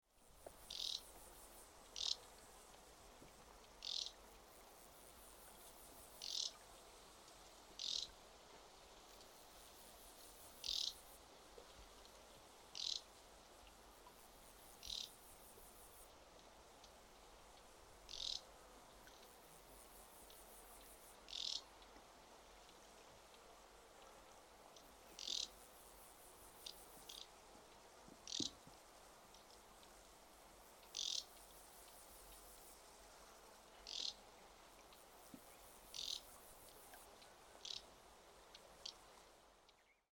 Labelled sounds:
Taiga Flycatcher (Ficedula albicilla)
- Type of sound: call
- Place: Khurkh Bird Ringing Station, Binder, Khentii, Mongolia
- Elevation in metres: 1100
- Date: 2022-08-27 13:00